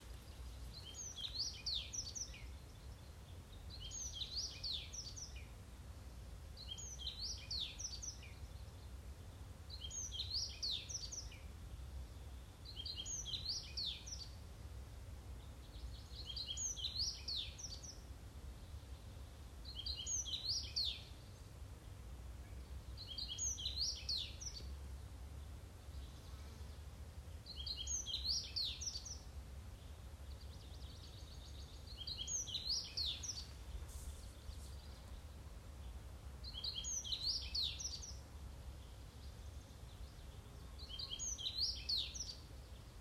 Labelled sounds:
Yellow-throated Bunting (Emberiza elegans)
- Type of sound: song
- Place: Cangshan National Geopark Tourist Center, Dali, Yunnan, China
- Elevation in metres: 2200
- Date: 2022-05-09 10:46